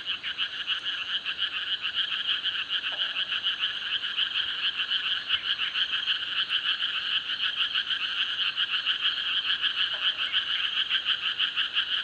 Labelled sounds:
Broad-palmed Frog (Litoria latopalmata)
- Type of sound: advertisement call